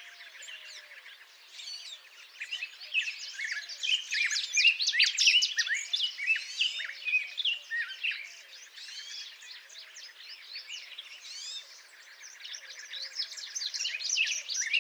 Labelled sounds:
Black-headed Grosbeak (Pheucticus melanocephalus)
- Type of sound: song